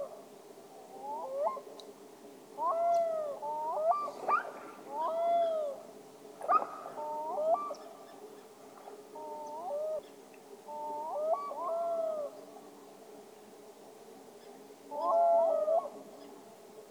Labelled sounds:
Black-throated Loon (Gavia arctica)